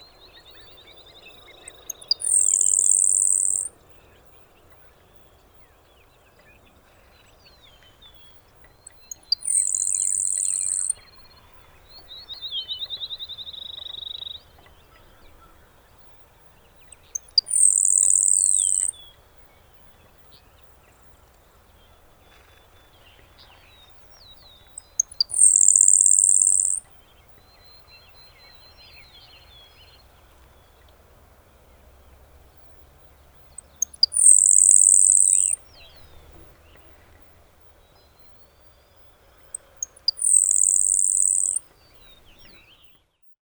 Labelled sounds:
Grasshopper Sparrow (Ammodramus savannarum)
- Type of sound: song